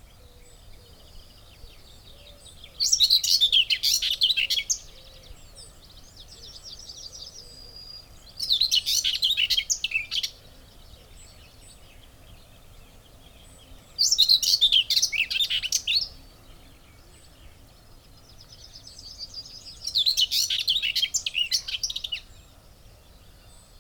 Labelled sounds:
Common Whitethroat (Curruca communis)
- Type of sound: song